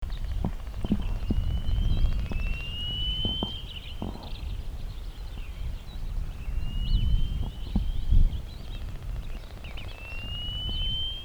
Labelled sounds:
Eastern Clapper Lark (Mirafra fasciolata)
- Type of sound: call
- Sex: male
- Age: adult
- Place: Philippolis rd site 2, jagersfontein, Free State, South Africa
- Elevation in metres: 1500
- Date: 2021-12-20 09:00